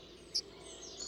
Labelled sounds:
Yellowhammer (Emberiza citrinella)
- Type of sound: flight call
- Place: Théville, Manche, Normandie, France
- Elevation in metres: 70
- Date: 2020-03-24 19:00